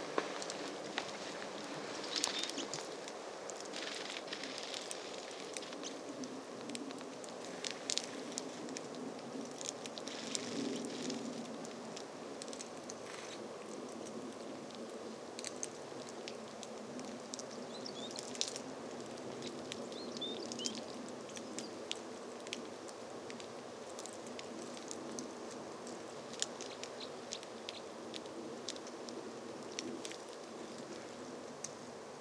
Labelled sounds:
Red Crossbill (Loxia curvirostra)